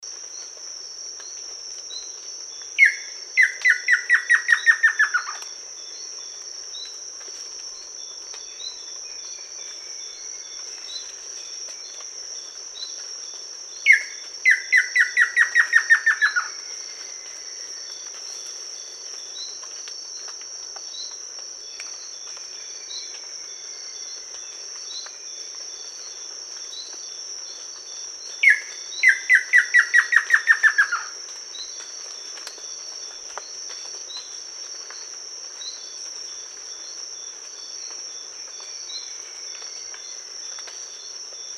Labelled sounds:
White-lined Antbird (Myrmoborus lophotes)
- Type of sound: duet, song, pair duet
- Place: Villa Carmen Research Station, Peru
- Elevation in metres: 500
- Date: 2018-05-26 06:49